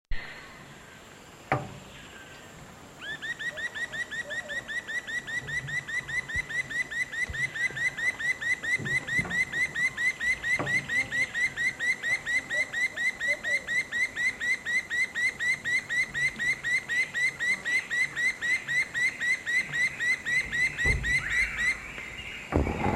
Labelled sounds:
Guianan Puffbird (Notharchus macrorhynchos)
- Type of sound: song
- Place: Iwokrama Forest, Guyana
- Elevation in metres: 20
- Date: 2006-11-22